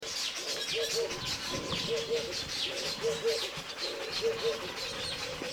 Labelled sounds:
Red-eyed Dove (Streptopelia semitorquata)
- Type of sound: call
- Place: Magunga, Homa Bay, Kenya
- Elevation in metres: 1400
- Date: 2017-03-28 07:00